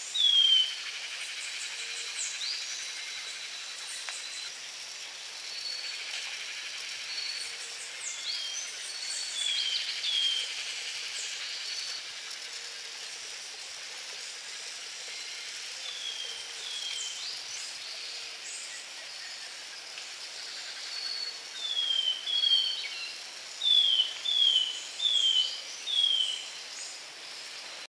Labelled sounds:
Alagoas Antwren (Myrmotherula snowi)